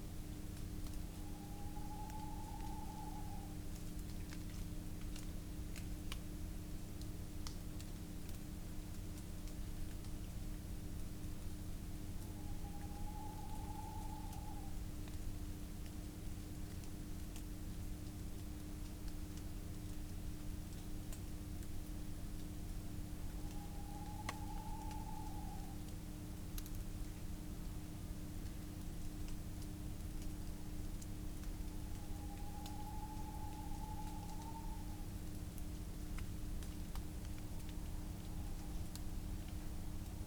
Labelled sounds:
Tawny Owl (Strix aluco)
- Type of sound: call